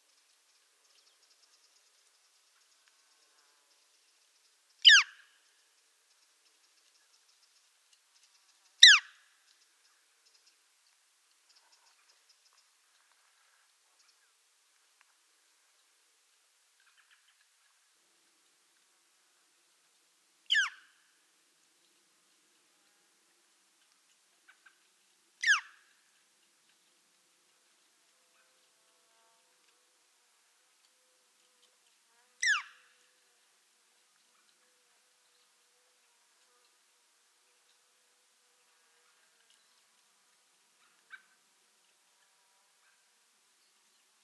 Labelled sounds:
Northern Flicker (Colaptes auratus)
- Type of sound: call